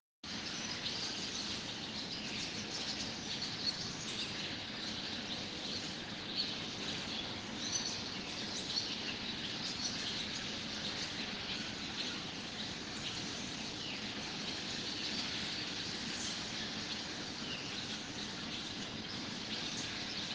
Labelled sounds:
Barn Swallow (Hirundo rustica)
- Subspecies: transitiva
- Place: Ra'anana Junction (near Ra'anana), Petach Tikva, Center District, Israel
- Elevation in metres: 70
- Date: 2021-01-03 03:30